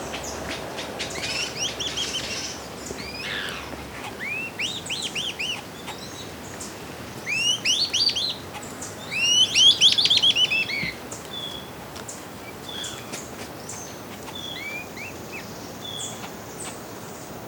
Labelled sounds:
Bicolored Antbird (Gymnopithys bicolor)
- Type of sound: call
- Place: Vistamares trail, Cerro Azul, Panamá, Panamá, Panama
- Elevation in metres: 900
- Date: 2022-03-06 14:26
- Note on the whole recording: Small ant swarm. At least 4 individuals